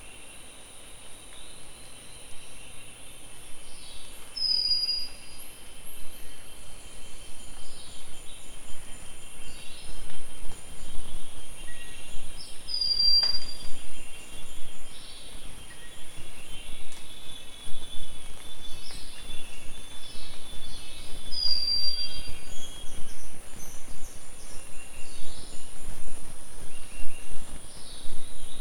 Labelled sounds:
Southern Nightingale-Wren (Microcerculus marginatus)
- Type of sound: song